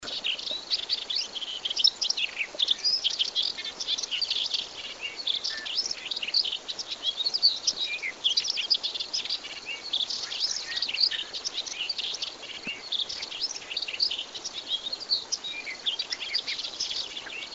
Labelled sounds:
Melodious Warbler (Hippolais polyglotta)
- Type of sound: song
- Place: Domaine du Rey, Lignairolles, France
- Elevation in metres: 225
- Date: 2008-05-17